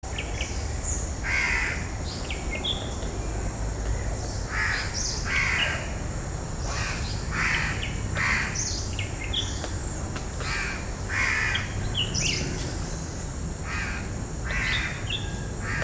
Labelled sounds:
House Crow (Corvus splendens)
- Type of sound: call
- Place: Bardez (near Calangute), North Goa, Goa, India
- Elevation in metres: 10
- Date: 2013-12-01 05:30